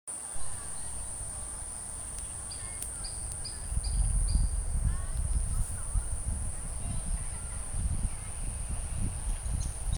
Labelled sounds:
Grey-capped Pygmy Woodpecker (Yungipicus canicapillus)
- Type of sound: call
- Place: Shanghai, Shang Hai Shi, China
- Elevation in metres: 10
- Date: 2022-09-22 16:18